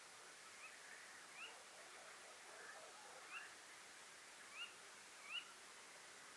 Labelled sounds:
Red Knot (Calidris canutus)
- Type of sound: nocturnal flight call
- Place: Arrondissement de Chinon (near Savigné-sur-Lathan), Indre-et-Loire, Centre-Val de Loire, France
- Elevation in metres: 90
- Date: 2023-05-15 01:54